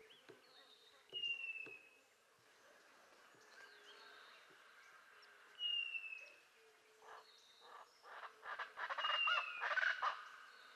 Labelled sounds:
Rufous-backed Thrush (Turdus rufopalliatus)
- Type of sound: call